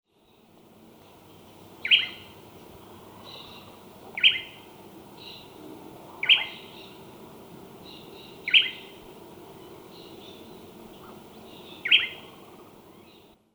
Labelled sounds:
Superciliated Wren (Cantorchilus superciliaris)
- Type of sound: song
- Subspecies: baroni
- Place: Loja: 'Reserva Jorupe' ca. 4 km E Macará, Ecuador
- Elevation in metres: 600
- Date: 1997-11-15